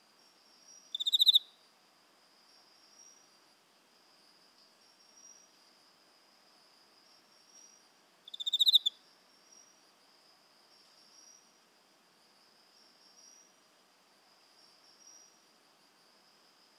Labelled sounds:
Teleogryllus emma
- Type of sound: calling song